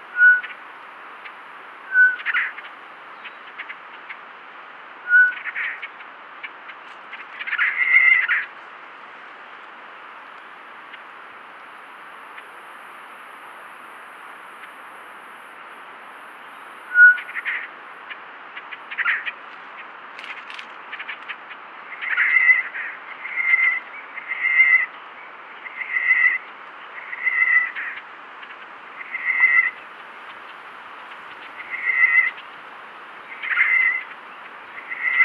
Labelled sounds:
Woodward's Batis (Batis fratrum)
- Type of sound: song